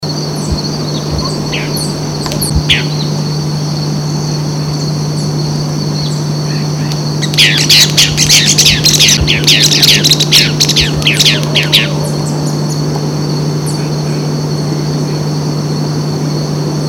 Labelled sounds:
Three-striped Flycatcher (Conopias trivirgatus)
- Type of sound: song
- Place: Bairro do Guaraú, Peruíbe, São Paulo State, Brazil
- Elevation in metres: 9
- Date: 2008-11-08 10:30